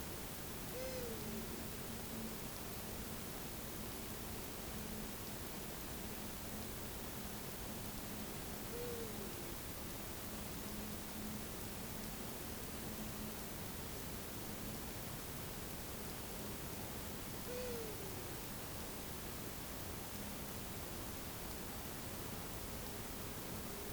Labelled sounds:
Long-eared Owl (Asio otus)
- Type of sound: song